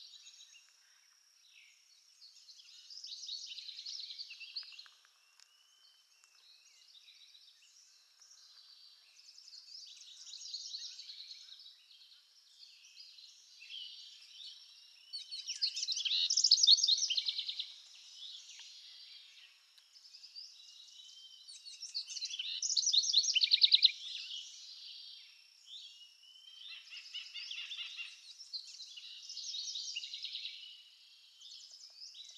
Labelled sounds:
House Wren (Troglodytes aedon)
- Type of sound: song